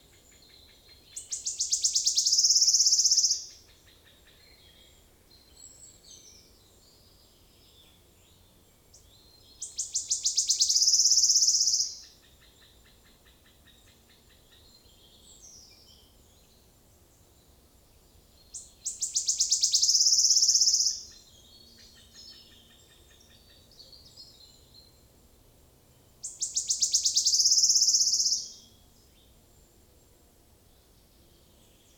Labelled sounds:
Wood Warbler (Phylloscopus sibilatrix)
- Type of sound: song